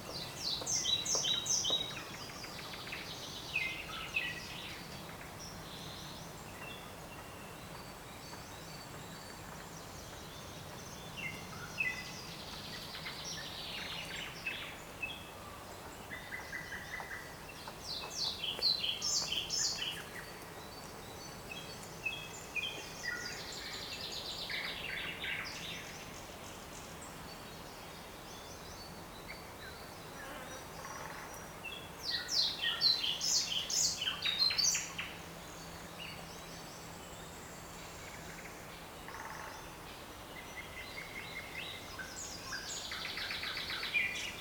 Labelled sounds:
European Pied Flycatcher (Ficedula hypoleuca)
- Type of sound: song